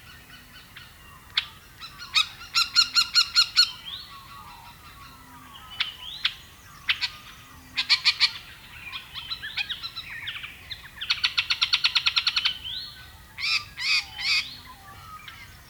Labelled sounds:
Purple-gaped Honeyeater (Lichenostomus cratitius)